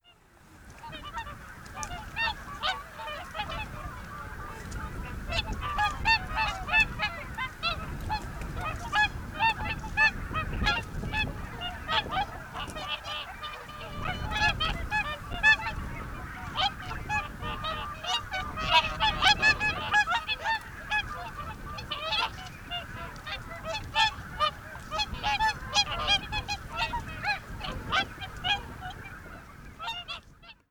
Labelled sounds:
Whooper Swan (Cygnus cygnus)
- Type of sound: alarm call, call
- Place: Comuna Valea Nucarilor, Județul Tulcea, Romania
- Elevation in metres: 20
- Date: 2019-11-27 15:00